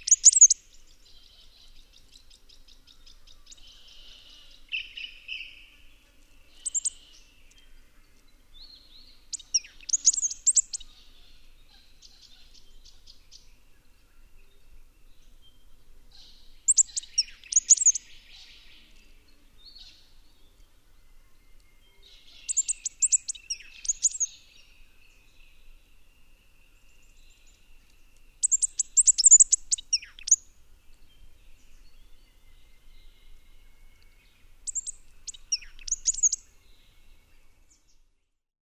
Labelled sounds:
Buff-rumped Thornbill (Acanthiza reguloides)
- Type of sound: song